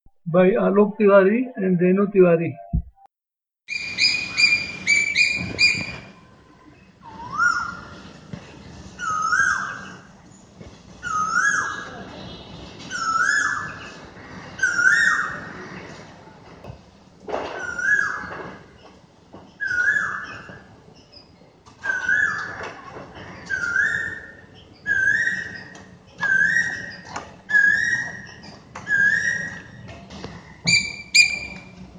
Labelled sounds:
Asian Koel (Eudynamys scolopaceus)
- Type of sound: call, song
- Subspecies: scolopaceus
- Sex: female, male
- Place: B1A (near New Delhi), West Delhi, Delhi, India
- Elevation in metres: 220
- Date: 2018-05-02 10:00
- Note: Vacant gaps removed Audacity used Female and male sitting in adjacent trees and both calling alternately. Recording contains calls by both female and male